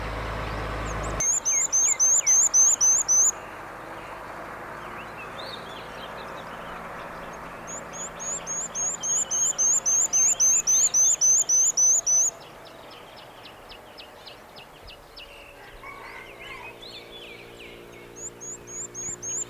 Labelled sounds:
Indochinese Bush Lark (Mirafra erythrocephala)
- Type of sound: flight call, song
- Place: Tambon Huai Mae Priang, Amphoe Kaeng Krachan, Chang Wat Phetchaburi, Thailand
- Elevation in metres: 240
- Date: 2019-05-19 11:30